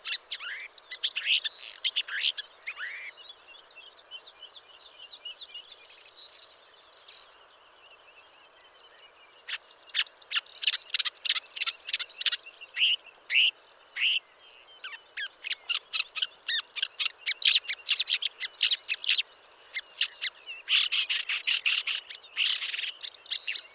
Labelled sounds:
Woodchat Shrike (Lanius senator)
- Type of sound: song